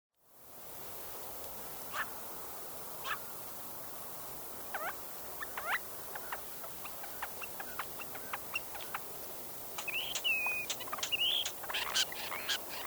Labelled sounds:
Common Starling (Sturnus vulgaris)
- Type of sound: mimicry/imitation, song
- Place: Pamo Valley, Ramona, San Diego County, California, United States
- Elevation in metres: 300
- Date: 2021-11-22 08:27
- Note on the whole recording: one on power pole, some mimicking: includes Western Bluebird, Cassin's Kingbird, Say's Phoebe, Northern Flicker, Red-tailed Hawk & others I think